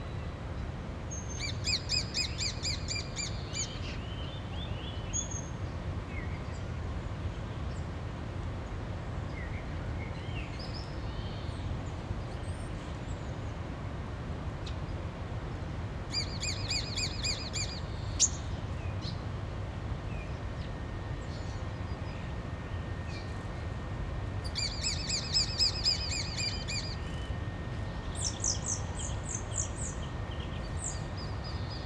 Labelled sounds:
Lesser Spotted Woodpecker (Dryobates minor)
- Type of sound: call, drumming
- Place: Falun Municipality, Dalarna County, Sweden
- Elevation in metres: 130
- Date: 2024-03-31 07:30